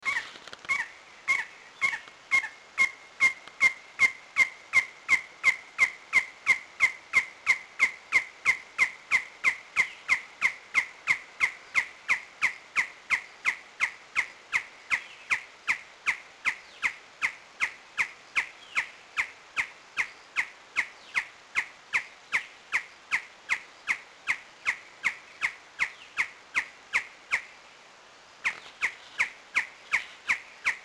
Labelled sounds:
Rufous-vented Tapaculo (Scytalopus femoralis)
- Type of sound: song
- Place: Bosque Berlín, Bagua Grande, Utcubamba, Amazonas Region, Peru
- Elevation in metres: 2300
- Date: 2008-05-05 06:30
- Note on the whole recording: grabado en bosquemontano, el ave se encontraba en interior de arbustos bajos